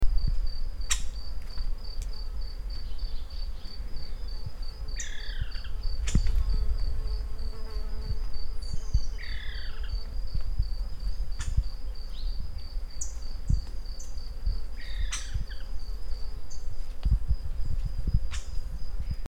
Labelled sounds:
Smoky-brown Woodpecker (Leuconotopicus fumigatus)
- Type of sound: call
- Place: Finca Costa Rica, Amalfi, Antioquia, Colombia
- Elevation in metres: 1800
- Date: 2008-02-07 10:30
- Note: The 'check' calls. Might the descending 'churr' be a Scytalopus?